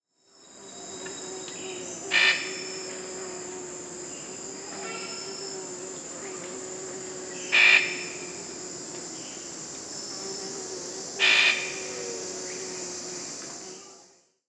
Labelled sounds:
Eclectus Parrot (Eclectus roratus)
- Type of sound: call
- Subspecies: vosmaeri
- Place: Weda, Central Halmahera, North Maluku, Indonesia
- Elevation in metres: 80
- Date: 2019-09-01 07:30